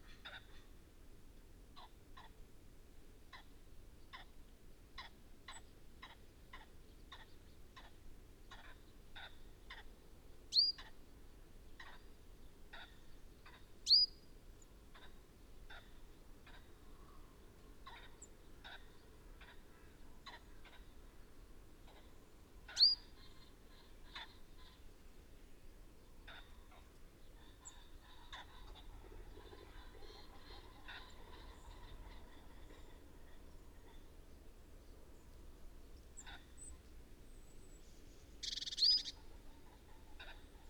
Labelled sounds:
Great Tit (Parus major)
- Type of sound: call